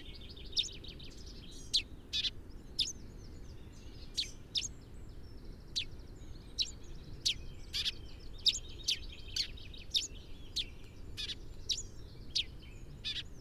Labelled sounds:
Eurasian Tree Sparrow (Passer montanus)
- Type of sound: call